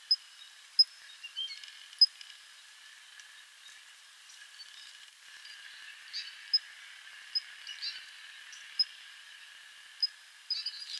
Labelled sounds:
Lawrence's Goldfinch (Spinus lawrencei)